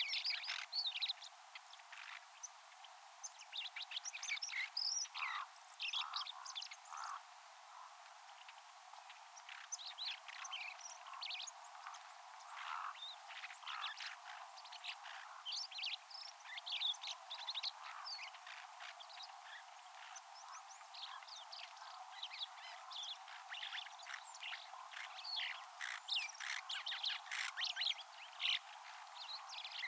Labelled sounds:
Lark Sparrow (Chondestes grammacus)